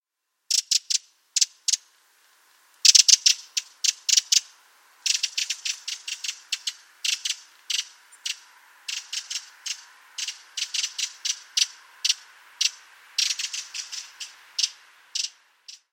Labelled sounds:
Redwing (Turdus iliacus)
- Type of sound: alarm call
- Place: Sør-Fron, Oppland, Norway
- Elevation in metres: 800
- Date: 2016-07-17 12:30